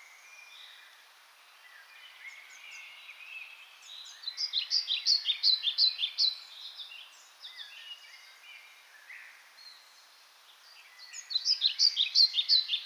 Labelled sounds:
European Pied Flycatcher (Ficedula hypoleuca)
- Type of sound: song